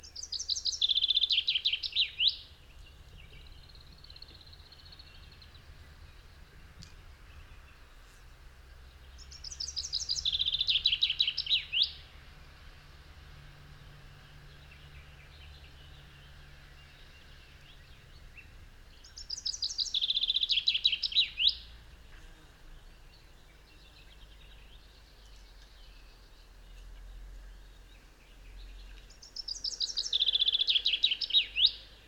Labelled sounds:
Common Chaffinch (Fringilla coelebs)
- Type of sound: song
- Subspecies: coelebs
- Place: Saint-Bauzille-de-Putois, Hérault, Occitanie, France
- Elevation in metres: 280
- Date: 2019-05-12 12:00